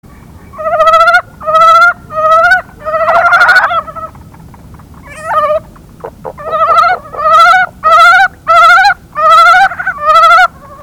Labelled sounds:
Dybovsky's Frog (Rana dybowskii)
- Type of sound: advertisement call
- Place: Yasnoye, gorod Artem, Primorskiy kray, Russian Federation
- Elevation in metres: 20
- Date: 2015-04-20 09:30